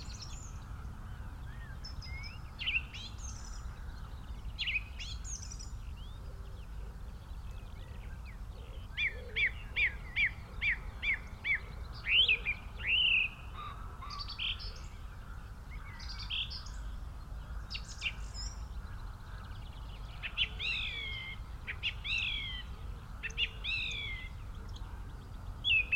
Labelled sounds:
Song Thrush (Turdus philomelos)
- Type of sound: song